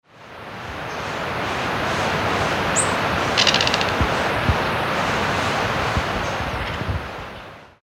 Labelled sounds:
Pale-mandibled Aracari (Pteroglossus erythropygius)
- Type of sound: call
- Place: Pichincha: Río Guaycuyacu, Ecuador
- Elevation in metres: 600
- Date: 2002-07-23 9:15